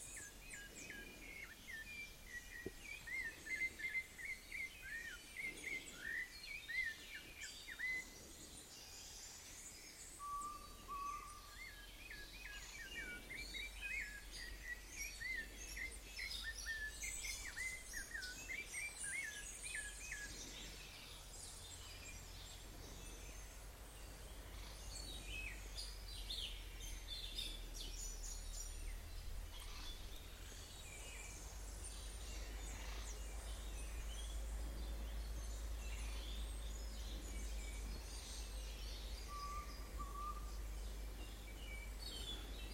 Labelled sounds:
White-throated Antpitta (Grallaria albigula)
- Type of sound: song